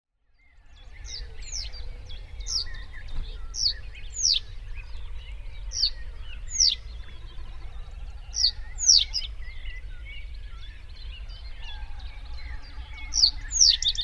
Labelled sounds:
Common Reed Bunting (Emberiza schoeniclus)
- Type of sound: song
- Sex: male
- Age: adult
- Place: Gmina Kampinos (near Kampinos), warszawski zachodni, mazowieckie, Poland
- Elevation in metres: 90
- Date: 2020-04-13 08:00